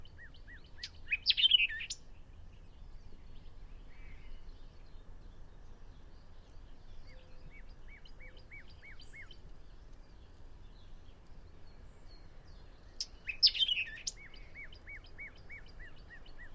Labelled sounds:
White-eyed Vireo (Vireo griseus)
- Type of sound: song
- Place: General Bravo, Nuevo León, Mexico
- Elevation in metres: 260
- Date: 2017-05-11 16:00